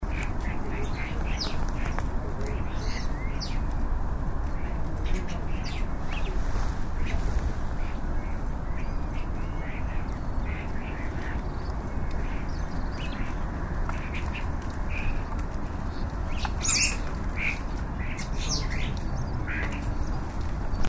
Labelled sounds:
Common Starling (Sturnus vulgaris)
- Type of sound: call
- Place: Brighton Marina, East Sussex, United Kingdom
- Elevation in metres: 4
- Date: 2012-01-06 11:50